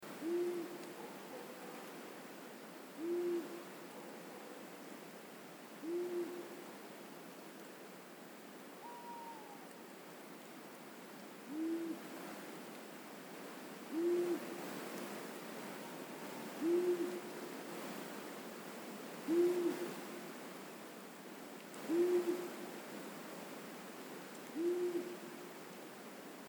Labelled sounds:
Long-eared Owl (Asio otus)
- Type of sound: call
- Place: Gmina Chorzele, Przasnysz County, Masovian Voivodeship, Poland
- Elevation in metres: 200
- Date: 2013-05-21 21:30
- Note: Habitat: inside a vast coniferous forest